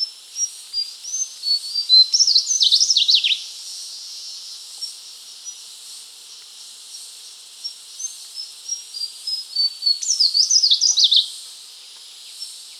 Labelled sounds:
Slaty-bellied Tesia (Tesia olivea)
- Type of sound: song